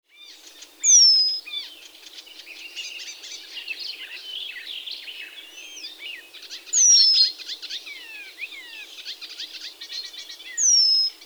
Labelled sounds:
Eurasian Penduline Tit (Remiz pendulinus)
- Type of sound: call, song
- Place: Hornborgasjön, Västra Götaland, Sweden
- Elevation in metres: 120
- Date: 1979-06-06 00:00
- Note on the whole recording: the recording is increased by 6 db